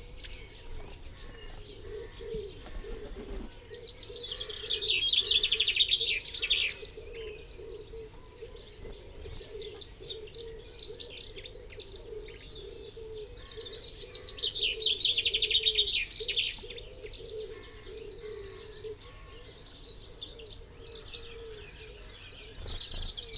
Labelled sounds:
Common Chaffinch (Fringilla coelebs)
- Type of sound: song